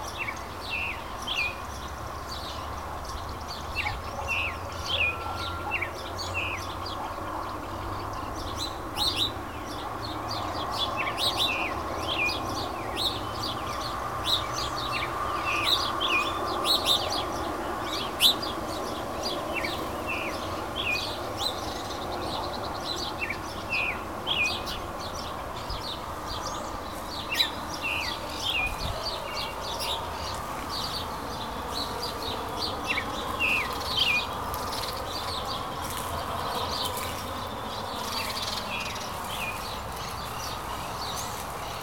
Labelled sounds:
Creamy-bellied Thrush (Turdus amaurochalinus)
- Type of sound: song